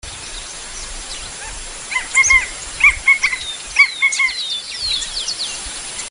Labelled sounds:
California Quail (Callipepla californica)
- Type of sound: call
- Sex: male
- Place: Wetland El Yali, Las Salinas Quinta Region, Chile
- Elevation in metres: 20
- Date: 2007-09-15 10:10
- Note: chilean name: Codorniz